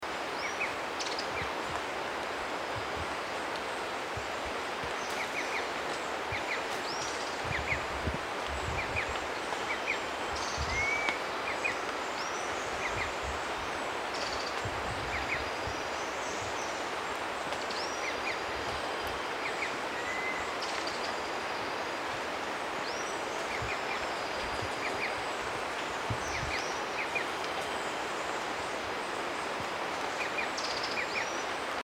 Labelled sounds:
Buff-throated Purpletuft (Iodopleura pipra)
- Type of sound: call
- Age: adult
- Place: Caraguatatuba, Caraguatatuba, São Paulo, Brazil
- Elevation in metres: 40
- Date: 2020-06-16 07:00